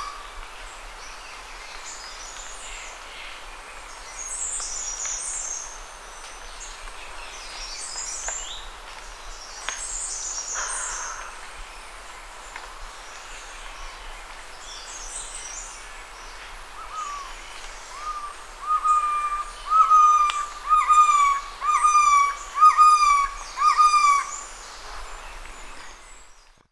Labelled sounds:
Golden-headed Quetzal (Pharomachrus auriceps)
- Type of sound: song